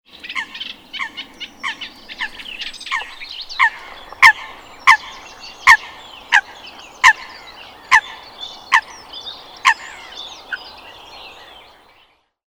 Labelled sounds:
Eurasian Coot (Fulica atra)
- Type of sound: call
- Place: Fishers Green, Lea Valley Park, United Kingdom
- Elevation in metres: 20
- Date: 2016-05-08 08:07